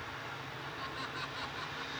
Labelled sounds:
Common Shelduck (Tadorna tadorna)
- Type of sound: call, flight call, nocturnal flight call
- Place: Vigo, Pontevedra, Galicia, Spain
- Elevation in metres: 40
- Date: 2024-04-11 22:23